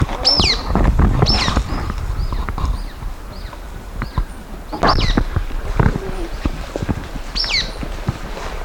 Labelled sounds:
Golden-crowned Flycatcher (Myiodynastes chrysocephalus)
- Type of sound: call
- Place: Bellavista, Tandayapa, Ecuador
- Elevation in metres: 2200
- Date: 1998-03-02